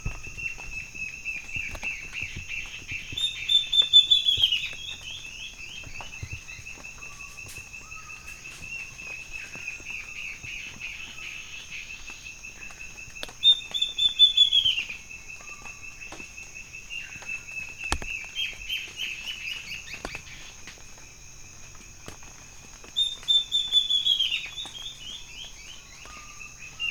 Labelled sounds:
Southern Chestnut-tailed Antbird (Sciaphylax hemimelaena)
- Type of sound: song
- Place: CICRA, PE, Peru
- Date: 2007-12-04 07:00